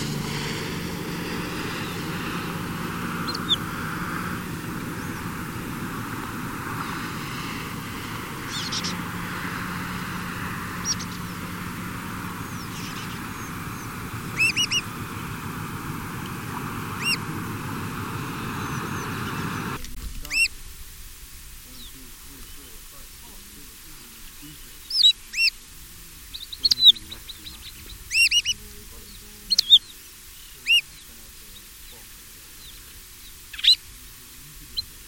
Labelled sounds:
White-rumped Snowfinch (Onychostruthus taczanowskii)